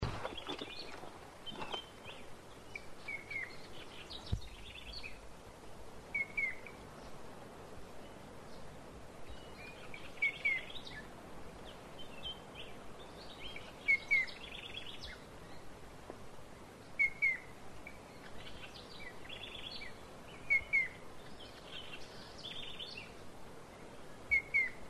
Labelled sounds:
Bolivian Antpitta (Grallaria cochabambae)
- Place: below Churro nr Comarapa, Bolivia
- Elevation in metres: 2942
- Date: 2005-10-02 10:30